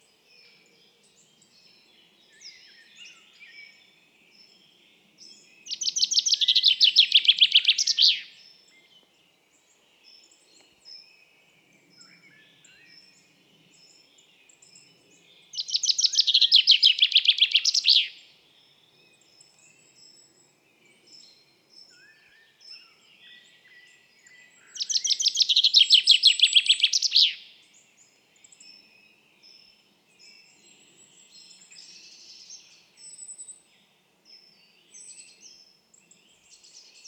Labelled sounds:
Common Chaffinch (Fringilla coelebs)
- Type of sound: song